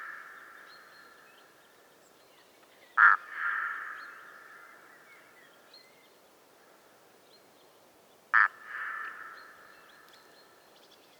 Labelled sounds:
Red-throated Loon (Gavia stellata)
- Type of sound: alarm call